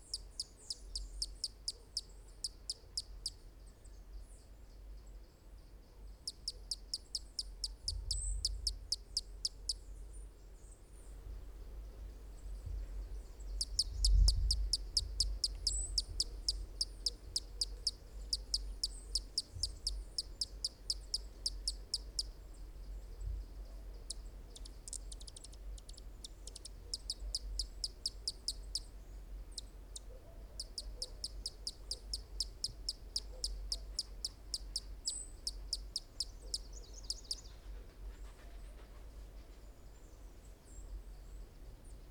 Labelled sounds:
White-eared Hummingbird (Basilinna leucotis)